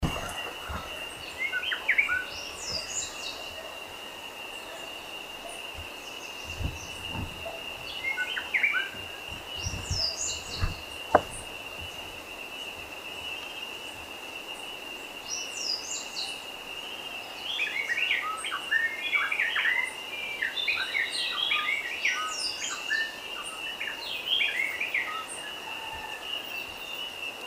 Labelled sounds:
Whiskered Wren (Pheugopedius mystacalis)
- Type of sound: song
- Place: Finca Agroturistica Dulima, LLanitos, Ibague, Tolima, Colombia
- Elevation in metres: 1700
- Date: 2022-02-02 06:43